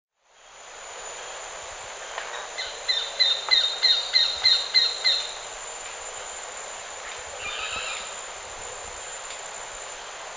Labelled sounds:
Red-stained Woodpecker (Veniliornis affinis)
- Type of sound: call
- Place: Allpahuayo - Mishana Reserve, Loreto, Peru
- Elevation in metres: 120
- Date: 2010-07-20 8:00